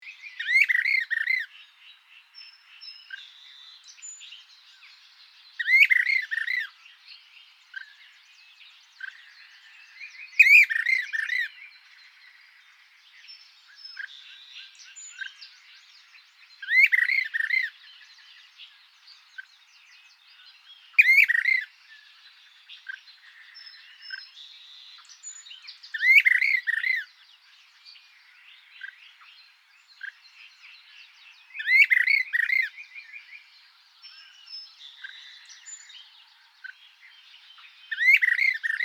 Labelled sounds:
Brown-crested Flycatcher (Myiarchus tyrannulus)
- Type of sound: song, dawn? song
- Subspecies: magister
- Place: Patagonia, Santa Cruz Co., Arizona, United States
- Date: 2009-06-02 04:30